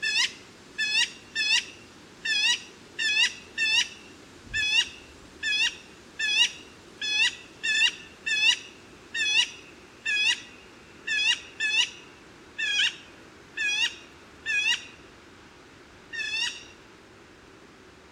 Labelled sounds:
Black-billed Magpie (Pica hudsonia)